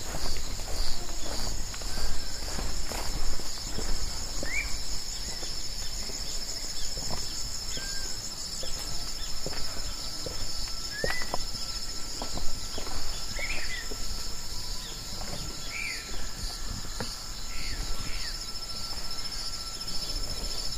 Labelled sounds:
Swainson's Flycatcher (Myiarchus swainsoni)
- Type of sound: dawn song